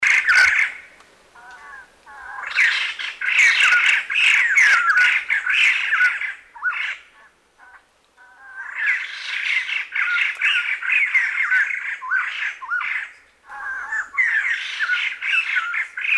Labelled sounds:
White-crested Laughingthrush (Garrulax leucolophus)
- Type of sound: song
- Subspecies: belangeri
- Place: Bo Nok bird blind, Phetchaburi, Thailand
- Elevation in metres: 100
- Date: 2012-01-23
- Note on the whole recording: A group of eight birds at the hide water hole moving through the understory